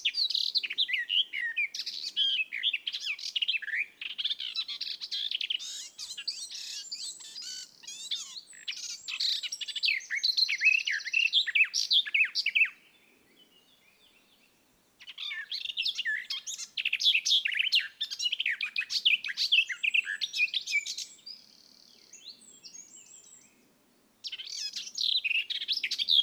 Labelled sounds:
Garden Warbler (Sylvia borin)
- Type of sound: song